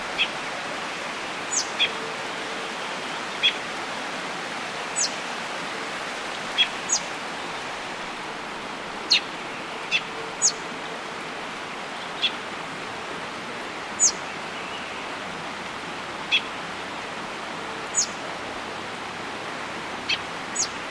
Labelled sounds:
Tibetan Blackbird (Turdus maximus)
- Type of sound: call
- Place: Lhasa, Xizang (Tibet), China
- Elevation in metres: 4600
- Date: 2014-07-14 07:30